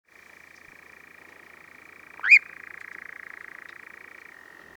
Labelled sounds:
European Nightjar (Caprimulgus europaeus)
- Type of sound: call, song
- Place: Klevaberget, Mölltorp, Västergötland, Sweden
- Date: 2010-06-05 01:11